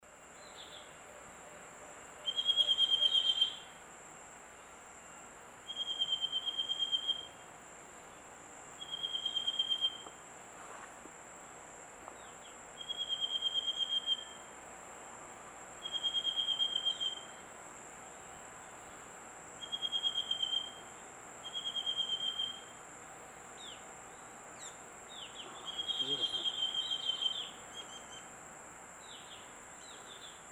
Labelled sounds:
Palau Flycatcher (Myiagra erythrops)
- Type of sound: song
- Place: Ngarmeduu Bay Conservation Area, Koror, Palau
- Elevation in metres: 10
- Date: 2002-02-10 10:00